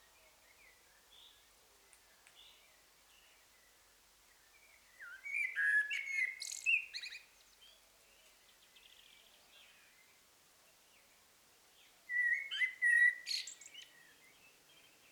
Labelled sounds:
Common Blackbird (Turdus merula)
- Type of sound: song